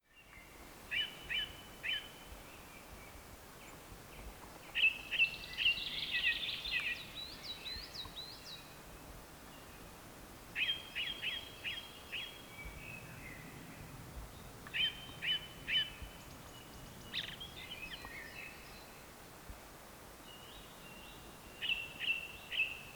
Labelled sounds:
Ring Ouzel (Turdus torquatus)
- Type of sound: song
- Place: Mercantour National Park (near Tende), Alpes-Maritimes, Provence-Alpes-Côte d'Azur, France
- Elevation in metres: 1700
- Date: 2015-04-14 19:00